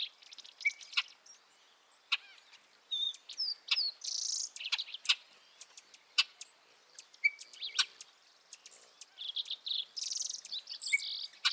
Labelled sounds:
Scott's Oriole (Icterus parisorum)